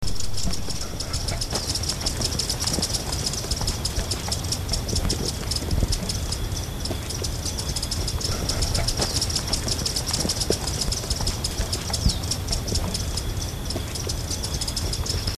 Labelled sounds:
Violet-capped Woodnymph (Thalurania glaucopis)
- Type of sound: call
- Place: Parque Estadual Mata dos Godoy, Londrina, Parana, Brazil
- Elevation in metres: 600
- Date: 2009-05-21 7:30